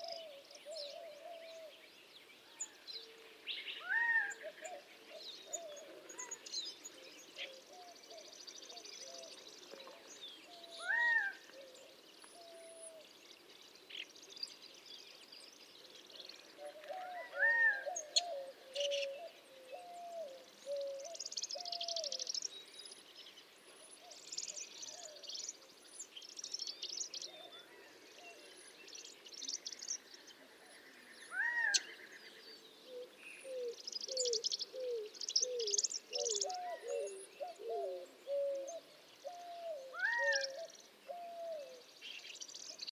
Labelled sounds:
Greater Roadrunner (Geococcyx californianus)
- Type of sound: song